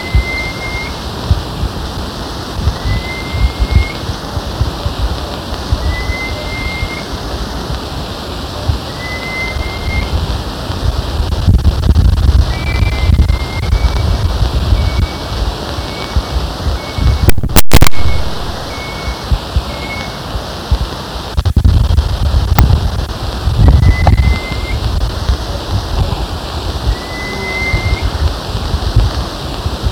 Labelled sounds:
Bicolored Antpitta (Grallaria rufocinerea)